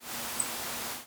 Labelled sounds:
Song Thrush (Turdus philomelos)
- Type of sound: nocturnal flight call
- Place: Santa Maria, Mato Santo Espírito(near Tavira), Tavira, Faro, Portugal
- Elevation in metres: 30
- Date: 2019-11-08 02:10